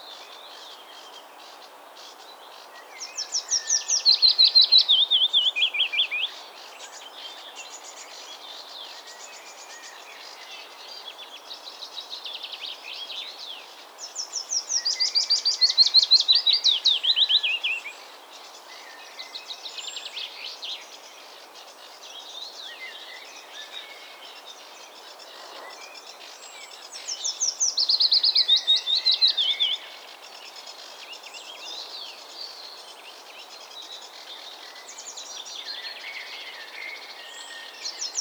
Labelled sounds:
Willow Warbler (Phylloscopus trochilus)
- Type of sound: song